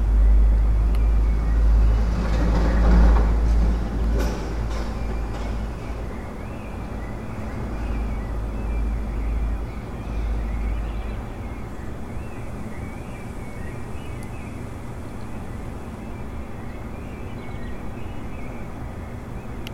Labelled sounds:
House Wren (Troglodytes aedon)
- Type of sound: song